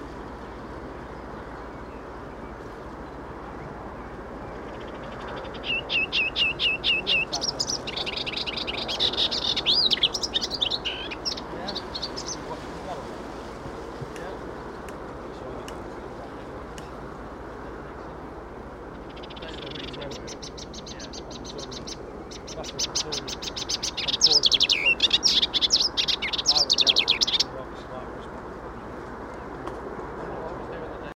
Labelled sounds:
Melodious Warbler (Hippolais polyglotta)
- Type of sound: song